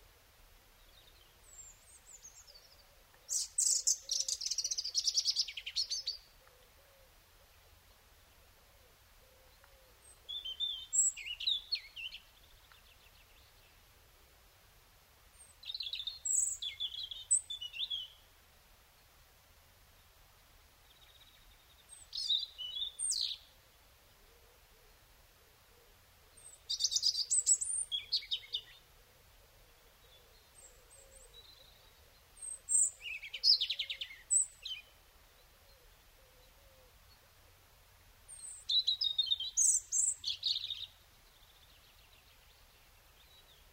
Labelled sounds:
European Robin (Erithacus rubecula)
- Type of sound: song